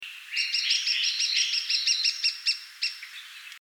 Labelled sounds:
Lesser Spotted Woodpecker (Dryobates minor)
- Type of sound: call
- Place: Dwingelderveld, Drenthe, Netherlands
- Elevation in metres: 5
- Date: 2009-04-08